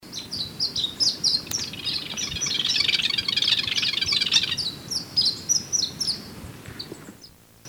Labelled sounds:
Scarlet-bellied Mountain Tanager (Anisognathus igniventris)
- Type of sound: song
- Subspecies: erythrotus
- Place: Cotopaxi: w-slope Cerro Parcato, Ecuador
- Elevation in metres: 3500
- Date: 1991-01-04